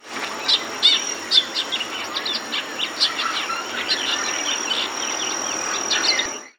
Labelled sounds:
Fiji Woodswallow (Artamus mentalis)
- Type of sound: song
- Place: Navosa, Nadroga-Navosa, Western Division, Fiji
- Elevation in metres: 120
- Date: 2017-04-28 08:30